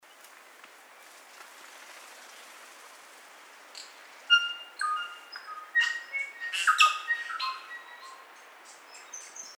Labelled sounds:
Tui (Prosthemadera novaeseelandiae)
- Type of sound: song
- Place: Ulva Island, New Zealand
- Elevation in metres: 50
- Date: 2014-11-23 14:30
- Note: Natural song and wingbeats from an unseen bird in understory of native forest